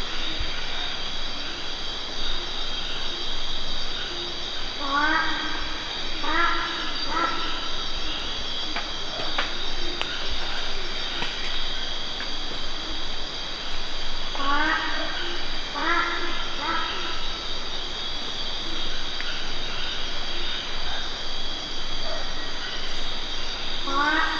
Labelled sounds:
Collared Brushturkey (Talegalla jobiensis)
- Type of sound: song